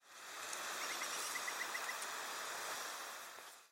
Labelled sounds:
Eurasian Whimbrel (Numenius phaeopus)
- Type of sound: alarm call
- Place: Litoral de Moledo, Caminha, Viana do Castelo, Portugal
- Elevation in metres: 10
- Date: 2021-08-30 18:35